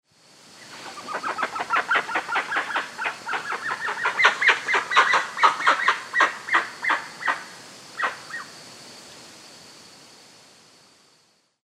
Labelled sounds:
Yungas Guan (Penelope bridgesi)
- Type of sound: song
- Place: Acambuco, Tartagal, Salta, Argentina
- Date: 2005-03-25